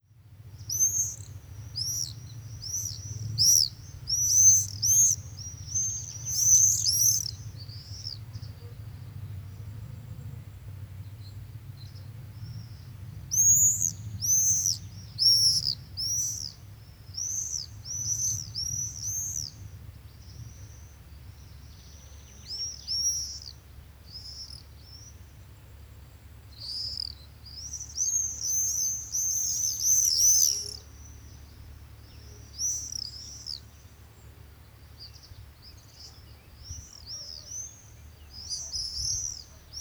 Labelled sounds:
Common Swift (Apus apus)
- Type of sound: call, flight call
- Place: Montalegre e Padroso (near Montalegre), Montalegre, Vila Real, Portugal
- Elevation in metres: 1000
- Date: 2018-06-17 8:30